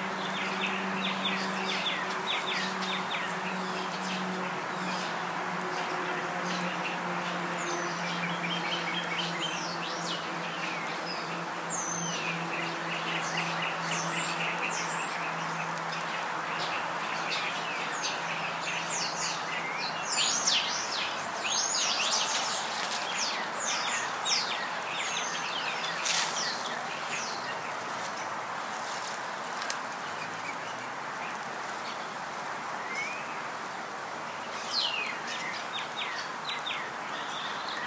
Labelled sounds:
Northern Cardinal (Cardinalis cardinalis)
- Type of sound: song